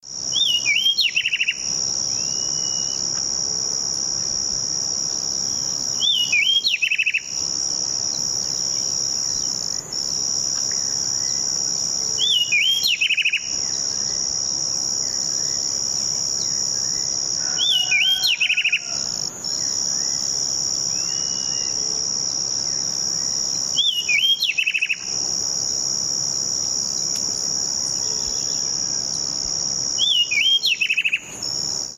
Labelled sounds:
Rufous-breasted Wren (Pheugopedius rutilus)
- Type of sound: song
- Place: Azulita area Merida, Venezuela
- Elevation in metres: 2500